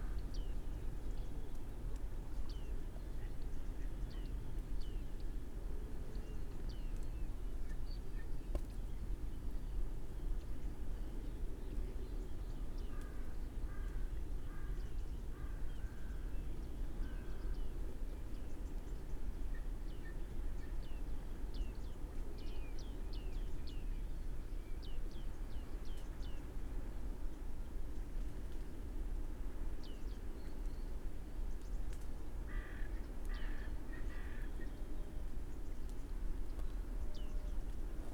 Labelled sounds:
Cetti's Warbler (Cettia cetti)
- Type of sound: song